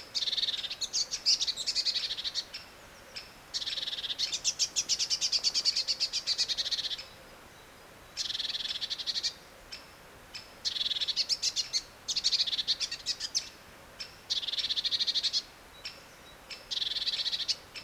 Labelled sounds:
Eurasian Blue Tit (Cyanistes caeruleus)